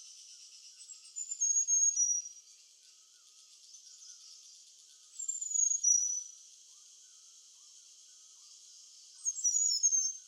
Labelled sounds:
Small Niltava (Niltava macgrigoriae)
- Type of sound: song